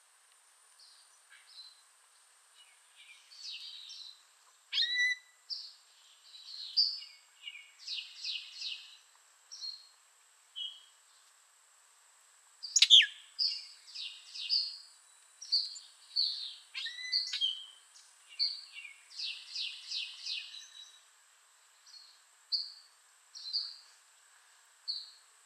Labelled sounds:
Hooded Oriole (Icterus cucullatus)